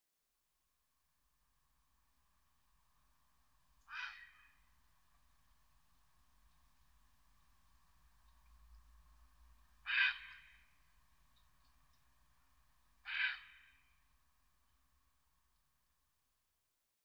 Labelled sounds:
Grey Heron (Ardea cinerea)
- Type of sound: nocturnal flight call
- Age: adult
- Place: Bünde, Nordrhein - Westfalen, Germany
- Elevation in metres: 67
- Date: 2022-07-27 01:00
- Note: Some Noise reduction applied, also Fade in/ Fade out used